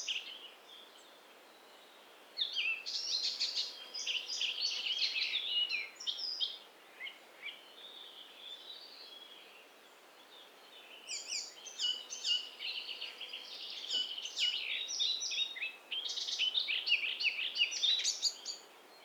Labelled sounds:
Icterine Warbler (Hippolais icterina)
- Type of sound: song